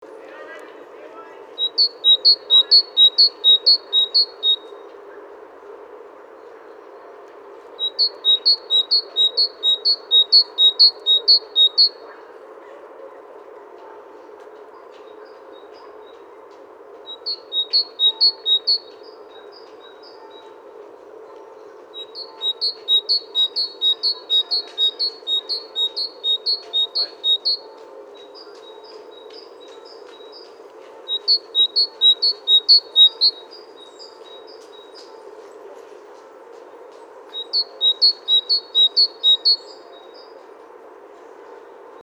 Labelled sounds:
Great Tit (Parus major)
- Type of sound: song
- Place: Paris, Paris, Île-de-France, France
- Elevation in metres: 50
- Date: 2011-01-30 11:30
- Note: 5em ind